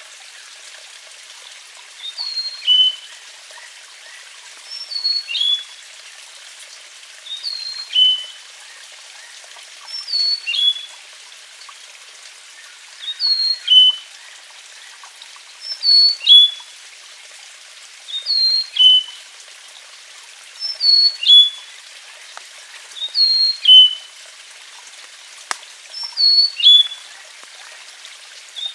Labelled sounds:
Slaty-backed Nightingale-Thrush (Catharus fuscater)
- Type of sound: song